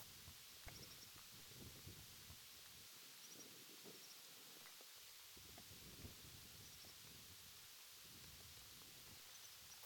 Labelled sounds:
Kozlov's Accentor (Prunella koslowi)
- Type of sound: call, flight call
- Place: Ba Yan Nao Er Shi, Nei Meng Gu Zi Zhi Qu, China
- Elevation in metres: 1000
- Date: 2024-02-04 10:30